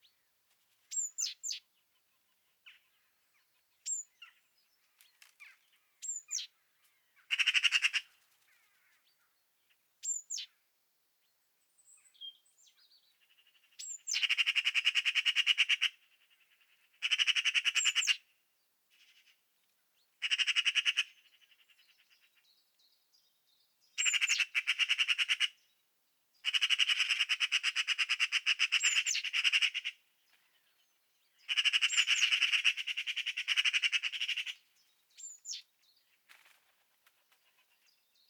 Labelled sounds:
Eurasian Magpie (Pica pica)
- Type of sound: call